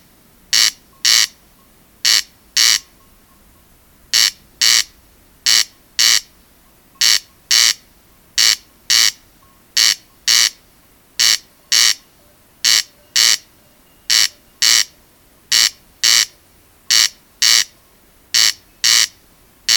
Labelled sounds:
Corn Crake (Crex crex)
- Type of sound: song